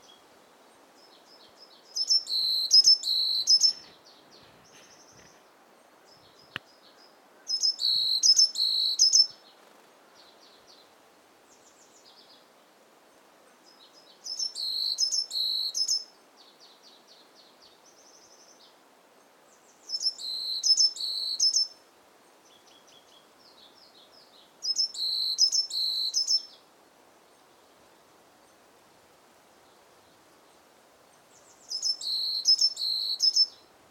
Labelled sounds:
Varied Tit (Sittiparus varius)
- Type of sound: song
- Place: Hongcheon-gun, Gangwon-do, South Korea
- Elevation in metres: 1200
- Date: 2021-05-29 06:15